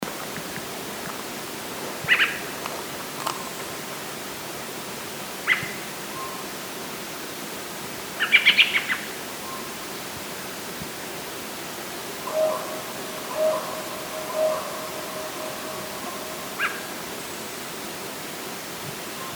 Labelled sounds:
American Robin (Turdus migratorius)
- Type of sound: call
- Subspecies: caurinus
- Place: British Columbia: Galley Bay, Desolation Sound, Canada
- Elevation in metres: 0
- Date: 2023-09-15 07:25